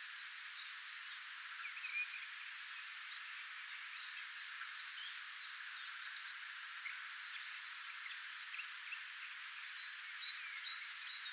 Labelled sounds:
Great Tit (Parus major)
- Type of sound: call